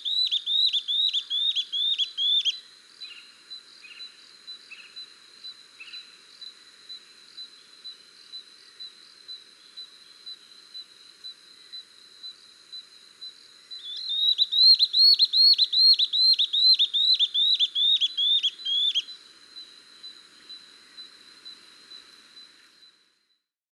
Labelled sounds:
Spotted Antbird (Hylophylax naevioides)
- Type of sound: song